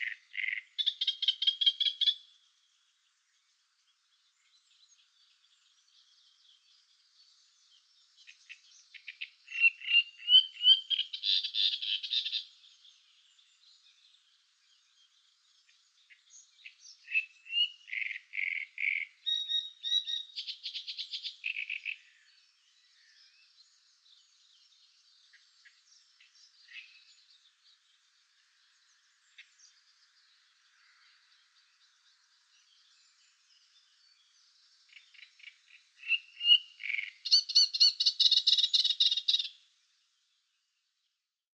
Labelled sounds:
Great Reed Warbler (Acrocephalus arundinaceus)
- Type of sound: song